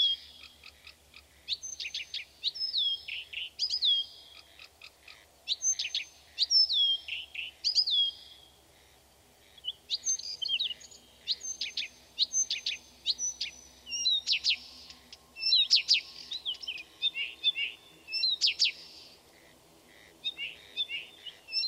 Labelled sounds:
Blyth's Reed Warbler (Acrocephalus dumetorum)
- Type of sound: song